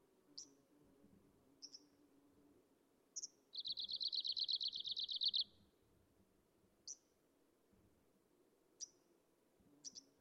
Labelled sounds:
Arctic Warbler (Phylloscopus borealis)
- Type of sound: call, song
- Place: Khovsgol Lake, Mongolia
- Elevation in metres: 1690
- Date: 2005-06-18
- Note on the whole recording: This is the same bird whose vocalisations were analysed in the paper splitting P. borealis three ways, authored by Alstrom et al